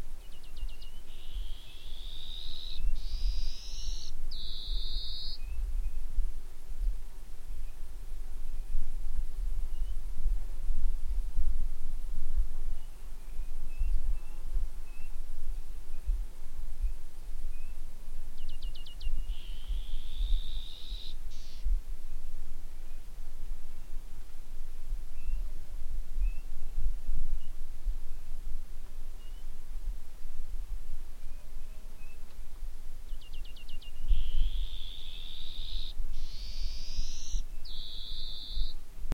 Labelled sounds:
Plain-colored Seedeater (Catamenia inornata)
- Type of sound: song